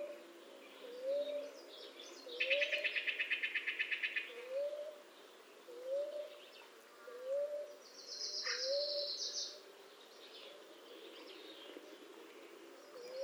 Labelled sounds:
Common Ground Dove (Columbina passerina)
- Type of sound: song